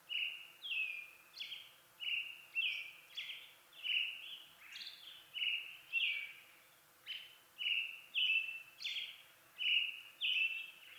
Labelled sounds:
American Robin (Turdus migratorius)